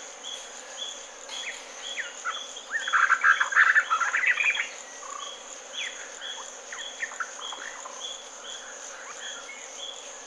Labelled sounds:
Eastern Nicator (Nicator gularis)
- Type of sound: song